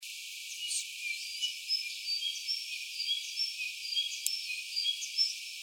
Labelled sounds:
Black-lored Cisticola (Cisticola nigriloris)
- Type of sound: call
- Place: Chelinda Camp, Nyika National Park, Malawi
- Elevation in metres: 2300
- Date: 2017-12-02 07:30